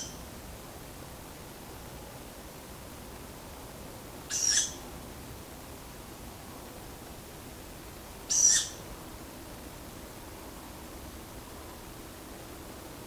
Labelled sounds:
Tawny Owl (Strix aluco)
- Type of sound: begging call